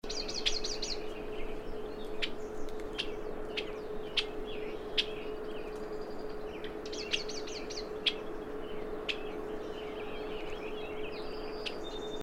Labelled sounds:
Red-winged Blackbird (Agelaius phoeniceus)
- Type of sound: call
- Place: Swan Lake, Victoria, Vancouver Island, BC, Canada
- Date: 2013-04-14 08:52
- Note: adult female Recorded on a Marantz PMD661 recorder using a Sennheiser ME66 microphone